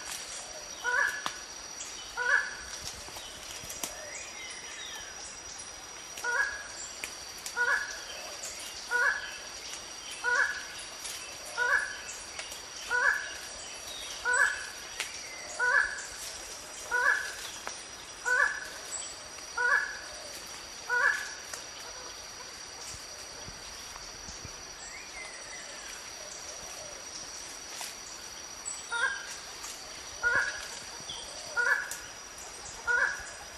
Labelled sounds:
Highland Tinamou (Nothocercus bonapartei)
- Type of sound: song